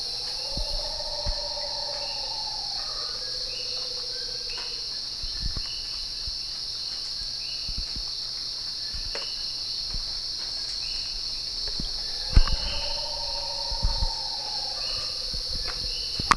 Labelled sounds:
Puerto Rican Owl (Gymnasio nudipes)